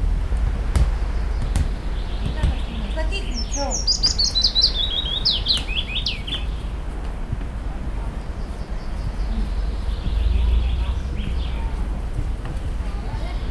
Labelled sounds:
Willow Warbler (Phylloscopus trochilus)
- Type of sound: song